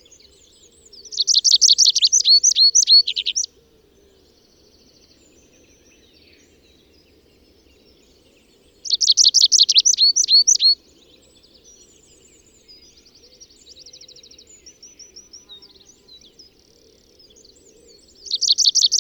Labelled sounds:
Tree Pipit (Anthus trivialis)
- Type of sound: song